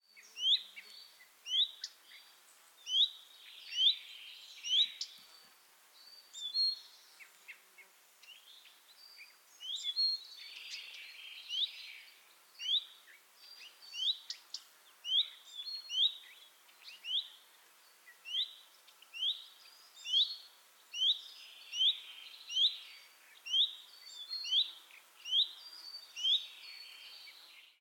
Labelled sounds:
Common Redstart (Phoenicurus phoenicurus)
- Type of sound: alarm call
- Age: adult
- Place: Snieznik Massif, Kłodzko County, Lower Silesian Voivodeship, Poland
- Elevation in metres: 1200
- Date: 2023-07-06 14:30
- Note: 3 birds together (only 1 calls)